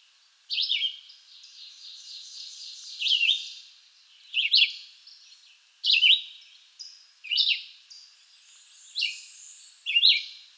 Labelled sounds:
Red-eyed Vireo (Vireo olivaceus)
- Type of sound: song